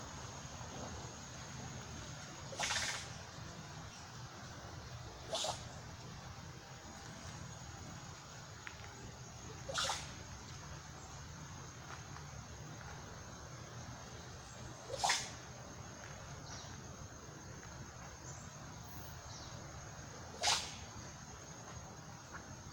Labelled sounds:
Chestnut-headed Oropendola (Psarocolius wagleri)
- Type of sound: call
- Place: El Valle de Antón, Coclé Province, Panama
- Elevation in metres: 600
- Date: 2020-12-04 14:41